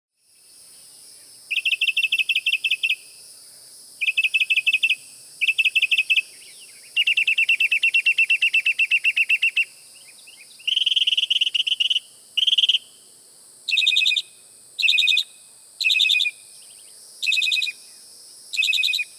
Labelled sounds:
Northern Mockingbird (Mimus polyglottos)
- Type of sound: song
- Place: Harris Neck National Wildlife Refuge, Georgia, United States
- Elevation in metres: 10
- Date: 2015-07-05 10:54
- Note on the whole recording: imitated: Loggerhead Shrike, Red-bellied Woodpecker, Eastern Bluebird, Blue Jay, Northern Bobwhite, Great Crested Flycatcher